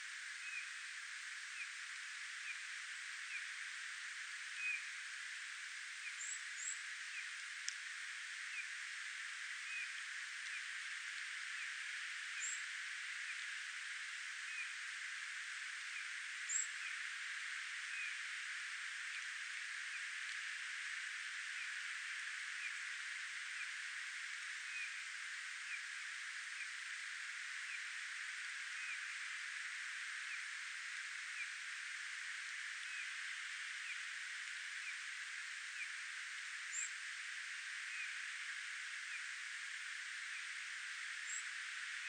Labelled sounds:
Goldcrest (Regulus regulus)
- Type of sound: call